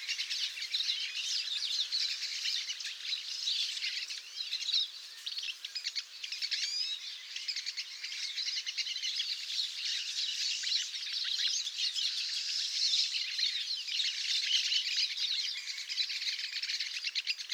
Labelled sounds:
Pine Siskin (Spinus pinus)